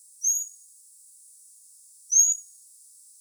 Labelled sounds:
Southern Silvery Kingfisher (Ceyx argentatus)
- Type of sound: call
- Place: PICOP, Bislig, Surigao del Sur, Philippines
- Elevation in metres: 190
- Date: 2020-02-22 15:00